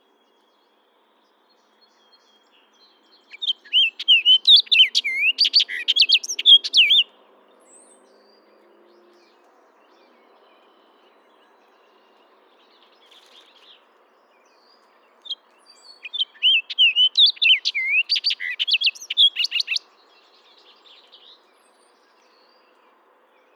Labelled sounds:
Orchard Oriole (Icterus spurius)
- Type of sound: song